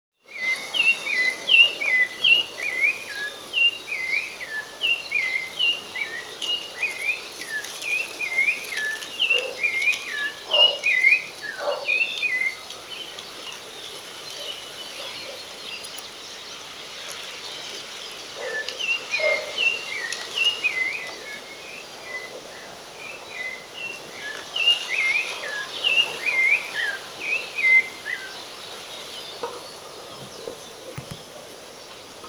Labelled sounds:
Rufous-bellied Thrush (Turdus rufiventris)
- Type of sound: song
- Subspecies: rufiventris
- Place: Balneário Santo Antônio, Praia do Laranjal, Pelotas, Rio Grande do Sul, Brazil
- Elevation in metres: 10
- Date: 2015-10-03 06:00